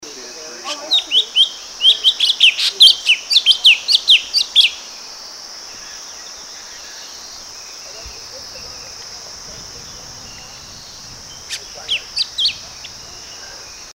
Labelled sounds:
Ashy Drongo (Dicrurus leucophaeus)
- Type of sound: song
- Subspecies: hopwoodi
- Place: Yongkola, Bhutan
- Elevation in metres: 1600
- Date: 2012-11-15 11:00